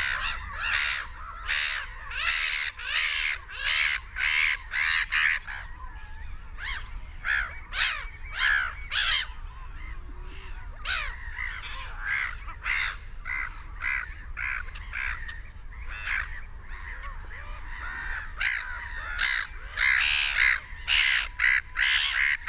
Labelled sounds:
Black-headed Gull (Chroicocephalus ridibundus)